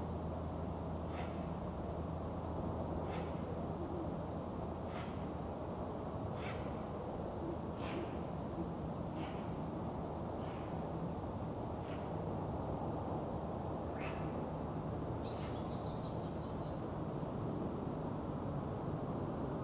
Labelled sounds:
Ural Owl (Strix uralensis)
- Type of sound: call